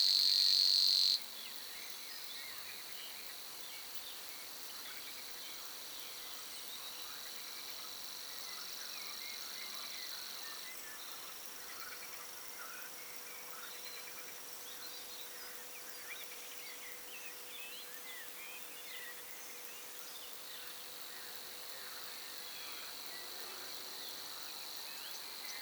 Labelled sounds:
Savi's Warbler (Locustella luscinioides)